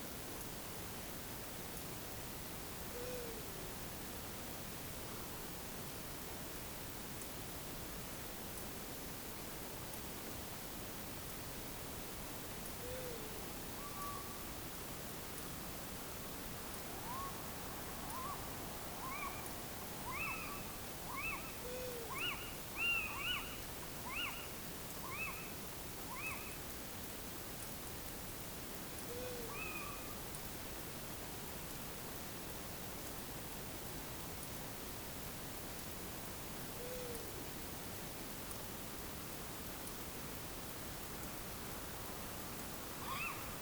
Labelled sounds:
Little Owl (Athene noctua)